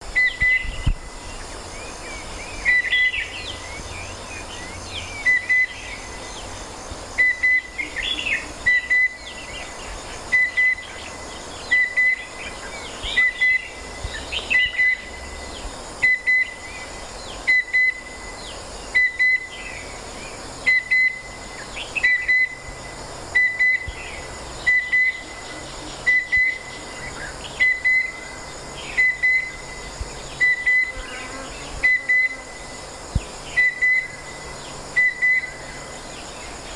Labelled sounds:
Chestnut-winged Cuckoo (Clamator coromandus)
- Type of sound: song
- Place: Sha Tau Kok, Hong Kong, China
- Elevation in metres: 20
- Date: 2017-04-26 12:00